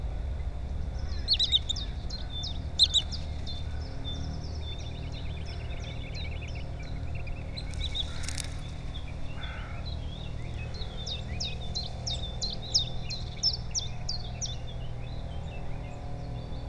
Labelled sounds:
Wood Sandpiper (Tringa glareola)
- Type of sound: flight call
- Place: Brandenburg an der Havel (near Brandenburg), Brandenburg, Germany
- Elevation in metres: 30
- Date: 2020-05-01 08:00